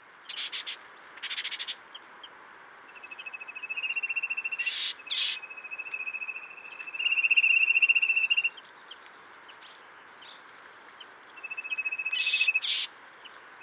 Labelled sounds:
Corsican Nuthatch (Sitta whiteheadi)